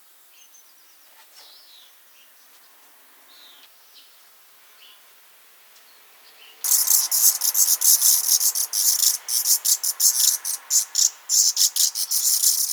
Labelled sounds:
Black Redstart (Phoenicurus ochruros)